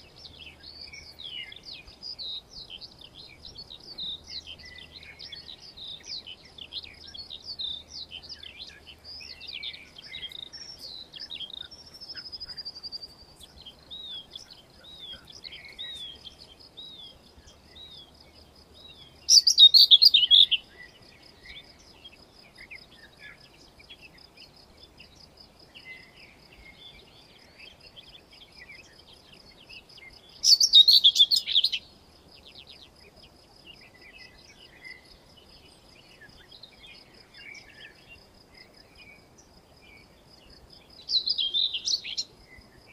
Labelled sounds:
Common Whitethroat (Curruca communis)
- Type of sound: song